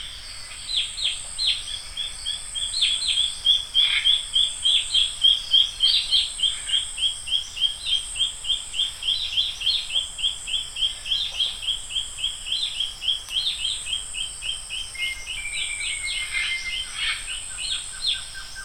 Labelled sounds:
Rufous-capped Nunlet (Nonnula ruficapilla)
- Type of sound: song
- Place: Manu Amazonia Lodge, Cuzco 200 -, Peru
- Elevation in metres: 500
- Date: 1995-06-29 10:00